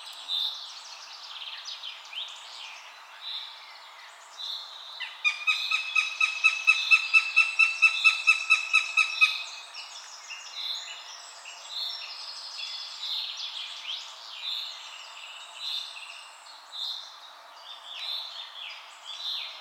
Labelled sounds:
Northern Goshawk (Accipiter gentilis)
- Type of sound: call